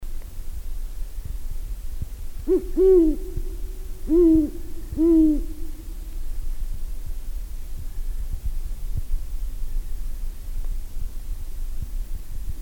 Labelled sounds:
Great Horned Owl (Bubo virginianus)
- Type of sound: song
- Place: Big Bear Lake, San Bernardino County, California, United States
- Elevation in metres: 2100
- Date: 1999-04-23 21:00